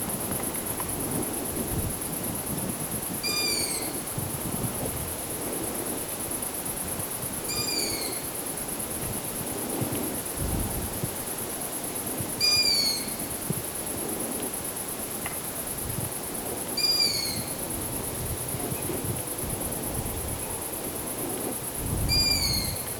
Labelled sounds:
Long-eared Owl (Asio otus)
- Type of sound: begging call
- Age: juvenile, nestling
- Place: Hezingen, Tubbergen, Overijssel, Netherlands
- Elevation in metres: 70
- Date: 2020-07-25 22:30
- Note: low-cut filter at 100Hz, volume added